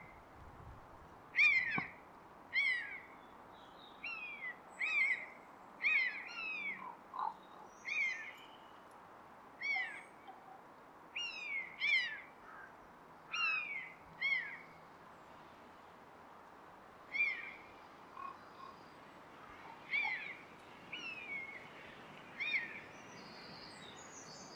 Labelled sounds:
Common Buzzard (Buteo buteo)